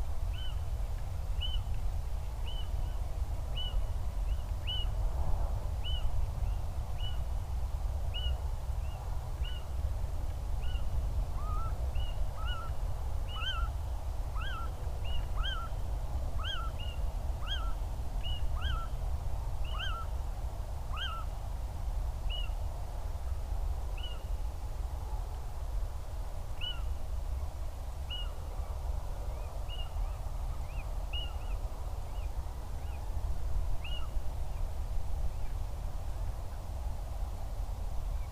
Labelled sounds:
Little Owl (Athene noctua)
- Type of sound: call